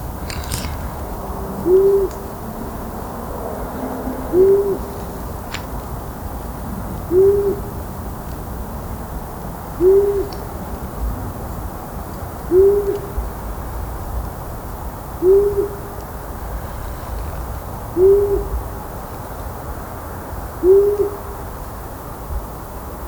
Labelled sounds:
Long-eared Owl (Asio otus)
- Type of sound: song
- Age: adult
- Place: Kreuzlingen, Kreuzlingen District, Thurgau, Switzerland
- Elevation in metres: 550
- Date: 2024-02-24 22:35
- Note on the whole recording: Windgeräusche und Verkehrsgeräusche entfernt. Lautstärke optimiert. Der Vogel hat mehrfach den Standort gewechselt und von verschiedenen Positionen während ca 30 Minuten gesungen